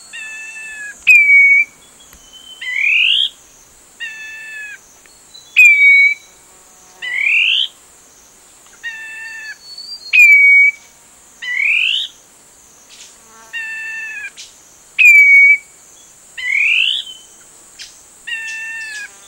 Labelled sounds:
Streaked Wren-Babbler (Gypsophila brevicaudata)